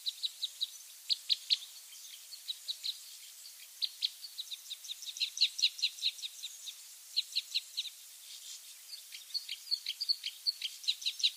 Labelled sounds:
Red Crossbill (Loxia curvirostra)